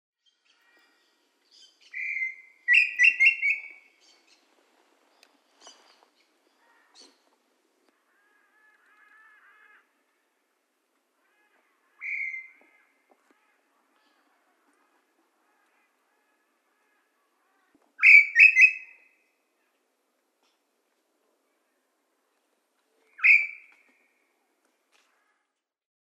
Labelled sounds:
Brown Tinamou (Crypturellus obsoletus)
- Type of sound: call
- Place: Refugio Los Volcanes, Bolivia
- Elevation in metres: 1100
- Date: 2016-09-05 17:00
- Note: "Short song" vocalizations after playback from a single bird in semi-humid foothill forest. This comprises a couple of cuts merged together